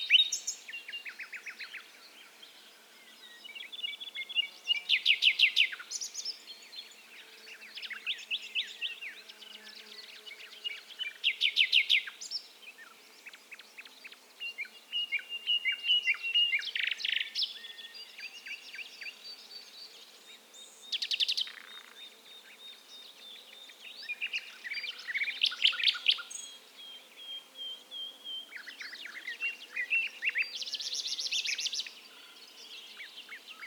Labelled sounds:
Common Nightingale (Luscinia megarhynchos)
- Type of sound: song